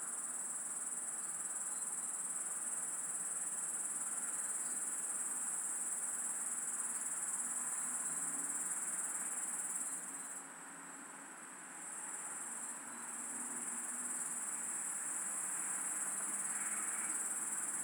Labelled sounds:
Eurasian Jay (Garrulus glandarius)
- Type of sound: call